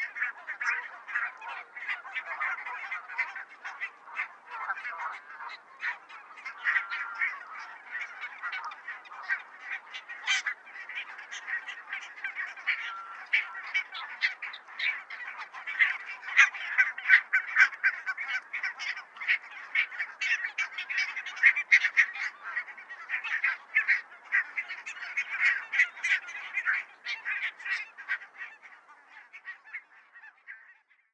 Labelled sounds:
Barnacle Goose (Branta leucopsis)